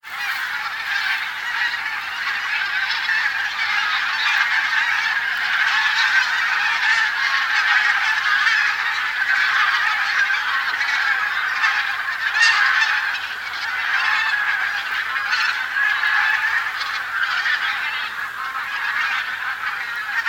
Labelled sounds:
Tundra Bean Goose (Anser serrirostris)
- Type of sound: flight call
- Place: Mechtersheimer Tongruben, Germany
- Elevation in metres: 90
- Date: 2023-12-12 14:31